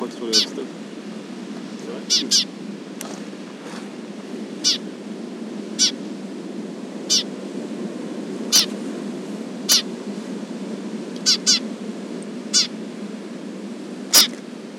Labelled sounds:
Iago Sparrow (Passer iagoensis)
- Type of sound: call
- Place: Farol de Barril, Tarrafal de São Nicolau, Cape Verde
- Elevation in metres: 0
- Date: 2022-04-13 09:30